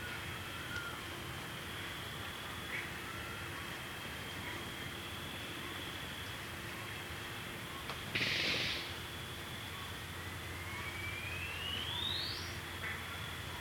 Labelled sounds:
Sickle-winged Guan (Chamaepetes goudotii)
- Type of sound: call